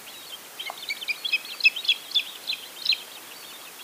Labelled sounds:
Booted Eagle (Hieraaetus pennatus)
- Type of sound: call
- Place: Vermiosa, Figueira de Castelo Rodrigo, Guarda, Portugal
- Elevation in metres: 700
- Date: 2020-09-16 12:30